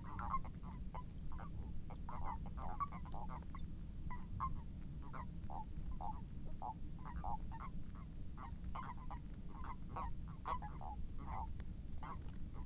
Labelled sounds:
Common Toad (Bufo bufo)
- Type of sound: advertisement call